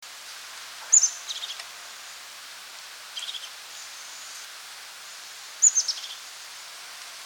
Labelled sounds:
European Crested Tit (Lophophanes cristatus)
- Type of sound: call
- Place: Krynica Morska, nowodworski, pomorskie, Poland
- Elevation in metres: 0
- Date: 2017-09-28 10:00